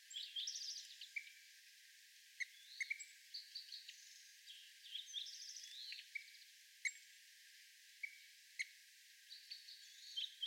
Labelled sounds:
Ash-throated Flycatcher (Myiarchus cinerascens)